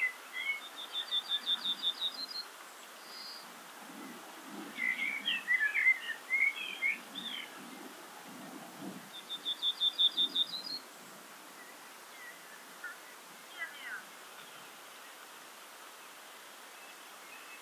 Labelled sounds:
Common Blackbird (Turdus merula)
- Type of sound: song